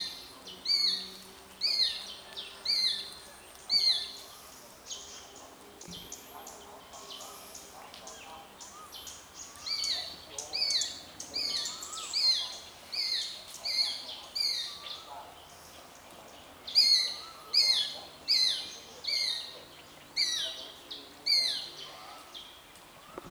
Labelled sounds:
Shikra (Accipiter badius)
- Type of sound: call
- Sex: male
- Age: adult
- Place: Cha-am Forest Park, Thailand
- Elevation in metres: 10
- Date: 2023-02-05 10:01